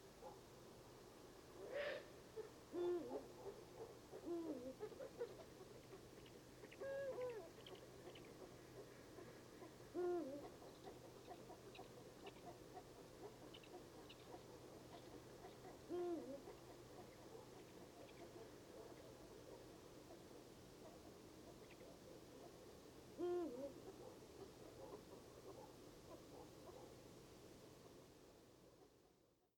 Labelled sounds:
Eurasian Eagle-Owl (Bubo bubo)